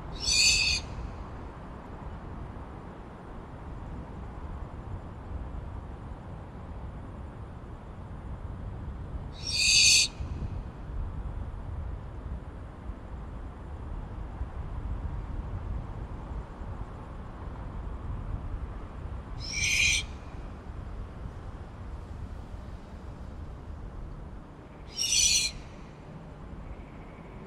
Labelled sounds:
Western Barn Owl (Tyto alba)
- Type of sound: call